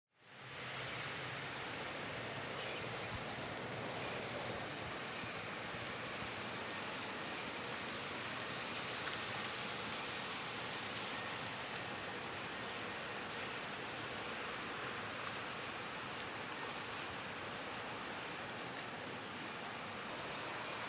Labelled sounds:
Cape May Warbler (Setophaga tigrina)
- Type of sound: call
- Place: Maritime Hammock Sanctuary, Melbourne Beach, Brevard County, Florida, United States
- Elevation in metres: 0
- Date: 2018-05-04 09:52